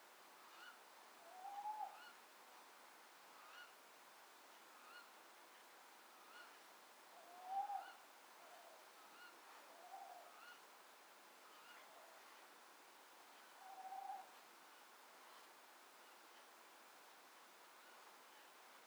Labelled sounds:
Tawny Owl (Strix aluco)